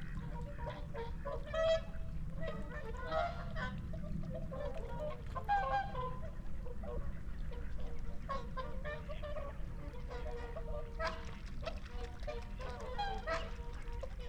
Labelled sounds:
Whooper Swan (Cygnus cygnus)